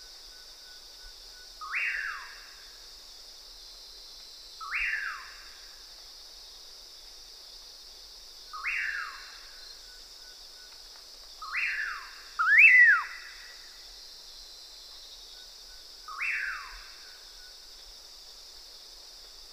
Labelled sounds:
Pauraque (Nyctidromus albicollis)